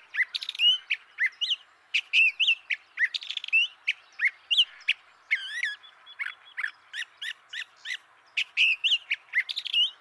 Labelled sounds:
California Thrasher (Toxostoma redivivum)
- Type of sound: song